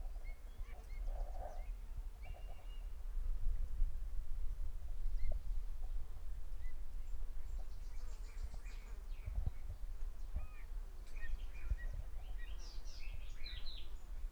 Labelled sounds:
Red-tailed Hawk (Buteo jamaicensis)
- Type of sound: display
- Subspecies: socorroensis
- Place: Isla Socorro -- Volcán Everman, Mexico
- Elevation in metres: 950
- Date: 2022-01-14 11:00